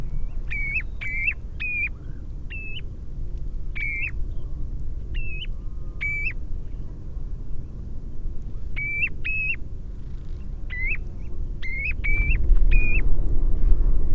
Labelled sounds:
Common Ringed Plover (Charadrius hiaticula)
- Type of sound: flight call
- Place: Ireland (near Tacumshane), Wexford, County Wexford, Ireland
- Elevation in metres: 0
- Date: 2021-08-25 09:00